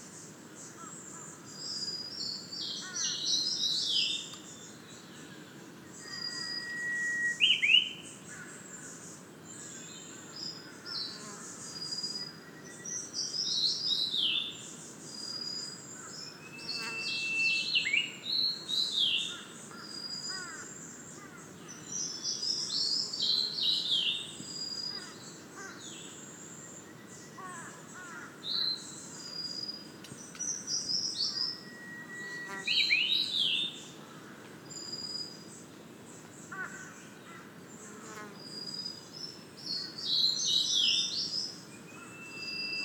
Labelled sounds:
Brown-flanked Bush Warbler (Horornis fortipes)
- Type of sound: song